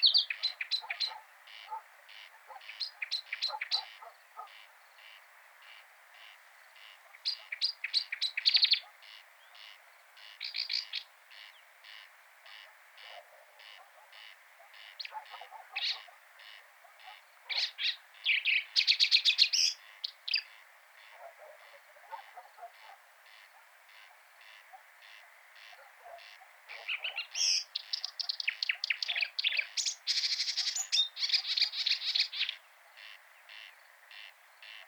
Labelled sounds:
Marsh Warbler (Acrocephalus palustris)
- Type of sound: song